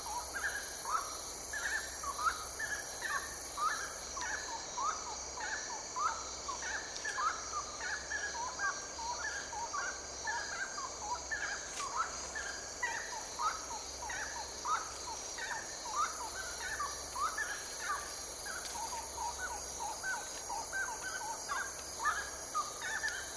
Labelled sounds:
Grey-cowled Wood Rail (Aramides cajaneus)
- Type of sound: call